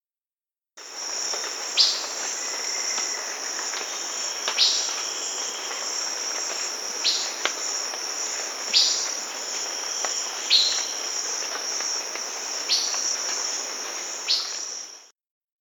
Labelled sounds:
Amazonian Grosbeak (Cyanoloxia rothschildii)
- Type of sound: call
- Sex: female
- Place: BDFFP, Amazonas state, Brazil
- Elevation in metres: 110